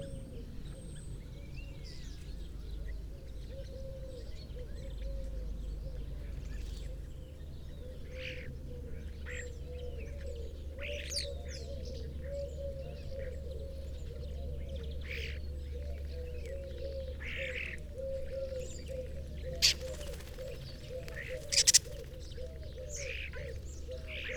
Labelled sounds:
Common Starling (Sturnus vulgaris)
- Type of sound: call